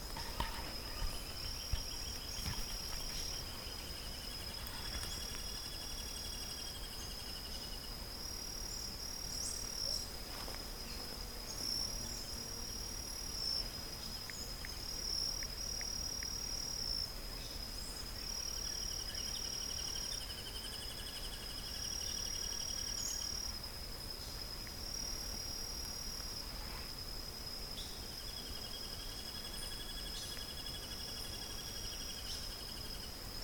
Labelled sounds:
Red-stained Woodpecker (Veniliornis affinis)
- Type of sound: song
- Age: adult
- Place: Porto Franco, Maranhão Ecopousada Brasil, Brazil
- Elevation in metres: 280
- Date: 2023-07-13 7:52
- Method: in the hand